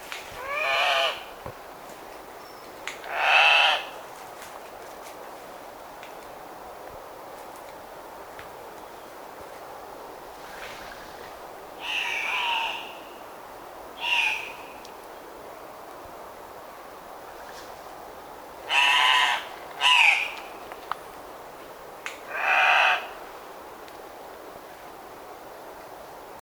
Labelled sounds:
Andean Cock-of-the-rock (Rupicola peruvianus)
- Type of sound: call